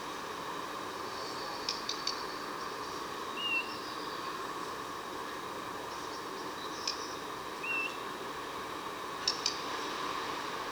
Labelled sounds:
European Golden Plover (Pluvialis apricaria)
- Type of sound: nocturnal flight call
- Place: Premià de Mar, Spain
- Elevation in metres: 0
- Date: 2023-11-20 07:00